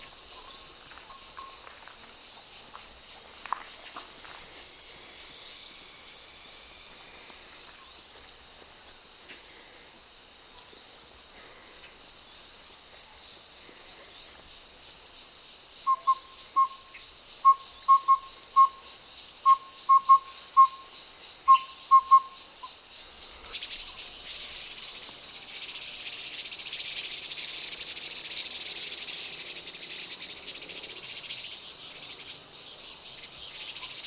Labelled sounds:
Black-throated Sunbird (Aethopyga saturata)
- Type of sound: song
- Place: Fraser's Hill, Pahang, Malaysia
- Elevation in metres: 1200
- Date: 2013-09-12 09:30
- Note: Several birds mobbing an owlet